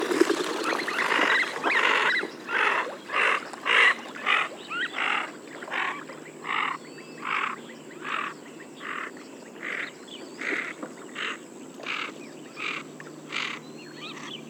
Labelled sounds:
Eurasian Wigeon (Mareca penelope)
- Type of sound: call, flight call
- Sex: female
- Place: Mai Po Nature Reserve, New Territories, Hong Kong, China
- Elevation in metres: 10
- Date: 2020-12-11 07:30
- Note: Flock of birds flushed by me